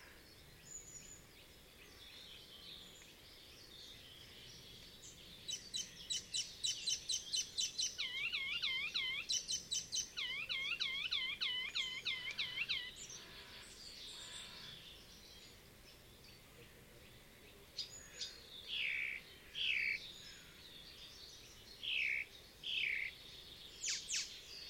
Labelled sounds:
Icterine Warbler (Hippolais icterina)
- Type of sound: song